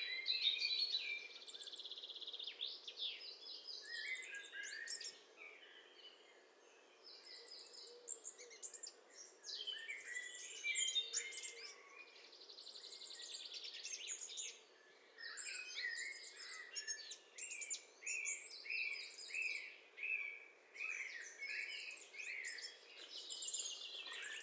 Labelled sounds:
Goldcrest (Regulus regulus)
- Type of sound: song